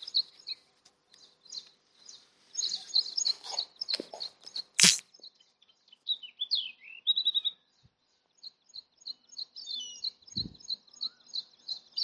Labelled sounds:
Yellow-eyed Babbler (Chrysomma sinense)